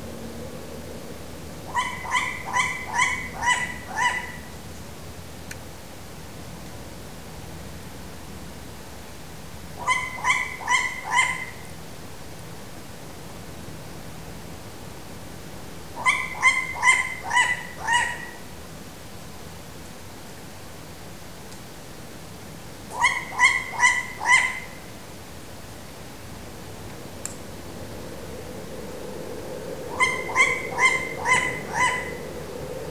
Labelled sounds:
Long-eared Owl (Asio otus)
- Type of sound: call